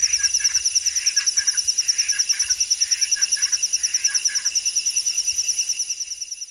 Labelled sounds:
Ahanta Spurfowl (Pternistis ahantensis)
- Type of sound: call
- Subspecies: ahantensis
- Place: Parc National de la Forêt de Taï, Ivory Coast
- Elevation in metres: 130
- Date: 2018-04-14 18:30